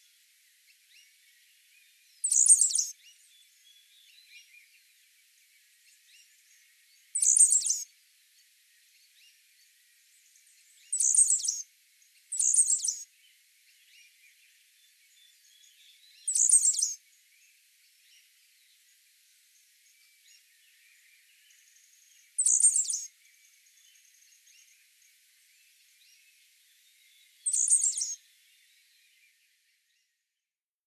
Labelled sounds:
Dull-colored Grassquit (Asemospiza obscura)
- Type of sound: song